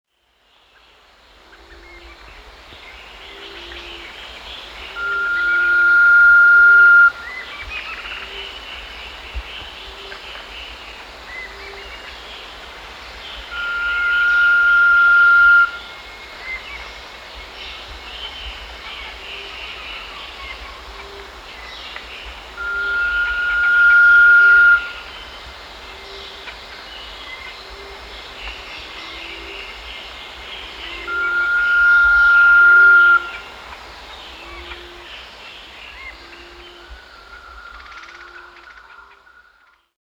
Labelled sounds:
Blue-banded Pitta (Erythropitta arquata)
- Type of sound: song
- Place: Danum Valley, Sabah, Borneo, Malaysia
- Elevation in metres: 240